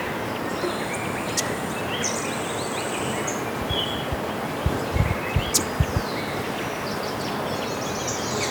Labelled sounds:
Red-billed Emerald (Chlorostilbon gibsoni)
- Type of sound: call
- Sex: male
- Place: Ukuku Rural Lodge, Juntas, Ibague, Tolima, Colombia @ (4.5585, -75.3275), Colombia
- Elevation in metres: 1900
- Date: 2020-07-07 08:00